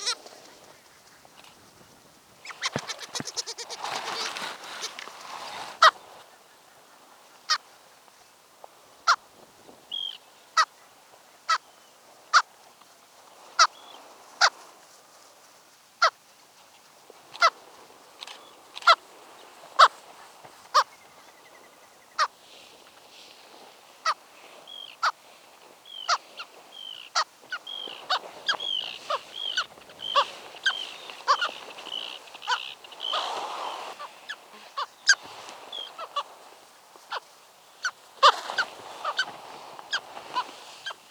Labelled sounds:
Parasitic Jaeger (Stercorarius parasiticus)